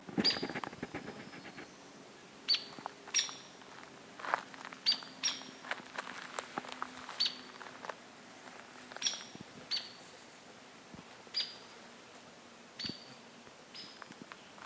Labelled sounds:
Hairy Woodpecker (Leuconotopicus villosus)
- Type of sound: call
- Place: Algonquin Highlands, Haliburton County, Ontario, Canada
- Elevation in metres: 380
- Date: 2015-07-14 11:00
- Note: 2 birds calling from low on roadside tree on Duck Bay Rd